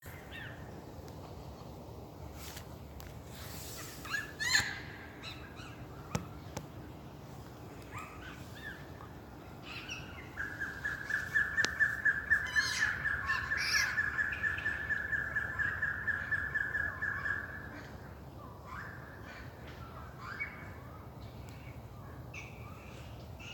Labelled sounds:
Helmeted Friarbird (Philemon buceroides)
- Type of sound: call
- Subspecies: gordoni
- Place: Charles Darwin University, Darwin Municipality, Northern Territory, Australia
- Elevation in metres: 10
- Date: 2021-09-23 07:53